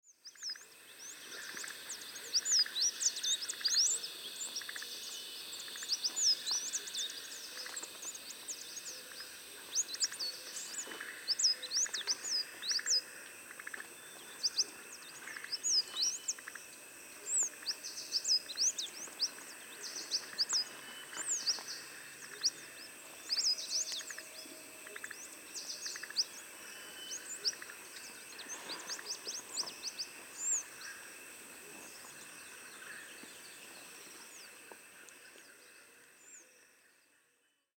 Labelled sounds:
Yellow-chinned Sunbird (Anthreptes rectirostris)
- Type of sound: song
- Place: Atewa Range, Ghana
- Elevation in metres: 800
- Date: 2017-11-12 09:10